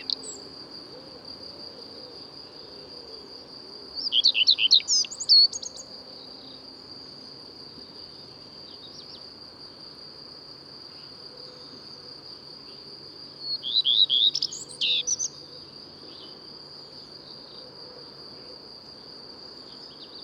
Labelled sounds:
Common Redstart (Phoenicurus phoenicurus)
- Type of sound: song